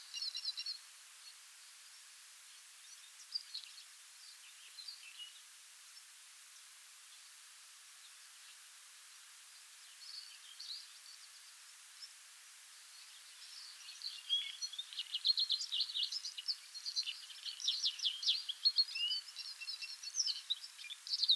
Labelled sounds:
Lawrence's Goldfinch (Spinus lawrencei)